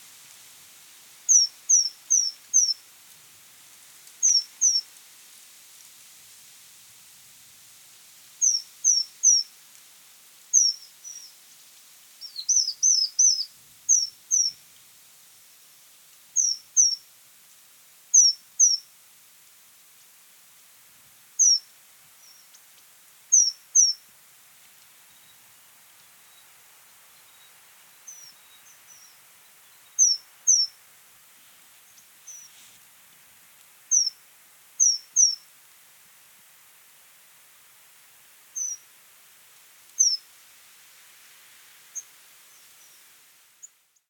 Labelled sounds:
Chestnut-rumped Thornbill (Acanthiza uropygialis)
- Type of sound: call